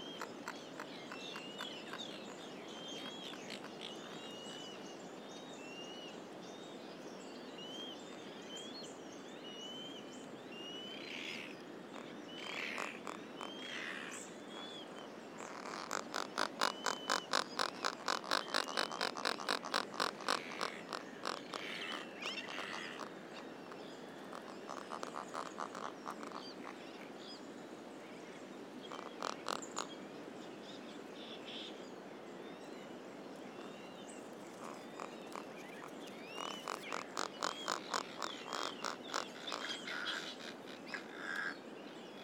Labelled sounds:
Brown Noddy (Anous stolidus)
- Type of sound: call